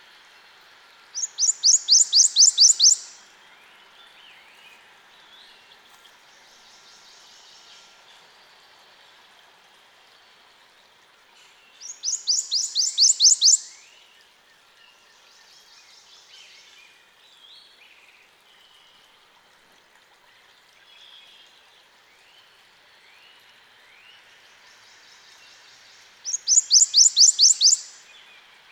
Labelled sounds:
Prothonotary Warbler (Protonotaria citrea)